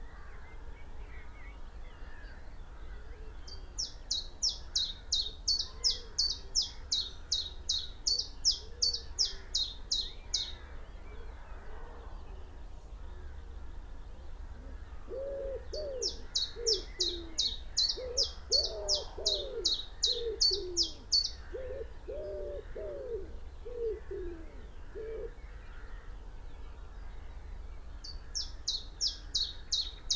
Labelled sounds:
Carrion Crow (Corvus corone)